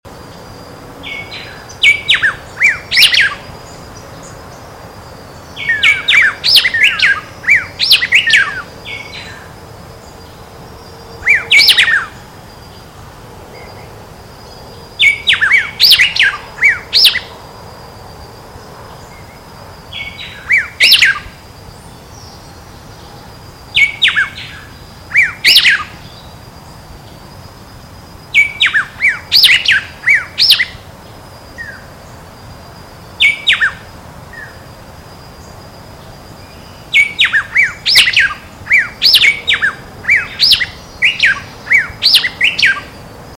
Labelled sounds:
Rosy Thrush-tanager (Rhodinocichla rosea)
- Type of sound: duet
- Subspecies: rosea
- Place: Guayabital, 1.7 km SE San José de los Altos, Miranda, Venezuela
- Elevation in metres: 863
- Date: 1985-01-06 14:00